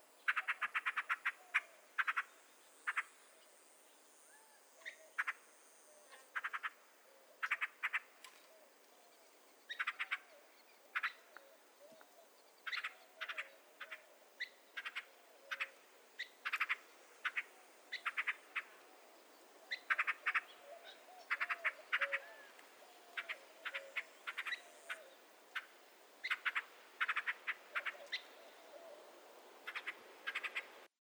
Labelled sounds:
Curve-billed Thrasher (Toxostoma curvirostre)
- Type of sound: alarm call